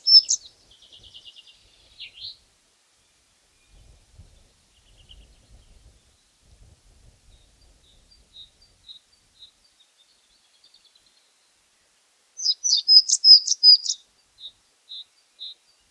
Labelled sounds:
Semicollared Flycatcher (Ficedula semitorquata)